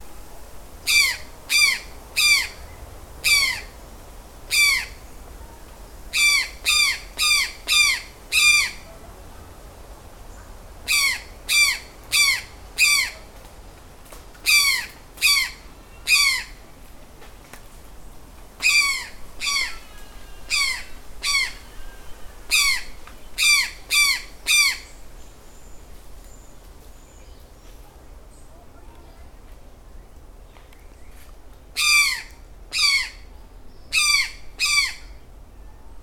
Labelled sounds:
Brown Jay (Psilorhinus morio)
- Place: The Belize Zoo and Tropical Education Center, Belize
- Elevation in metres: 40
- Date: 2022-04-10 10:30